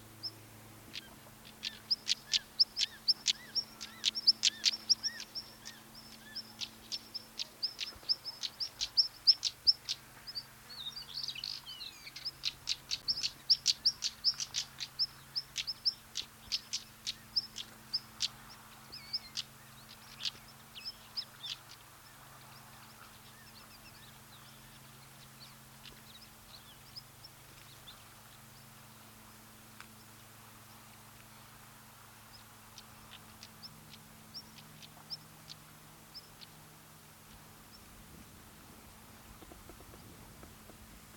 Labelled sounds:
European Stonechat (Saxicola rubicola)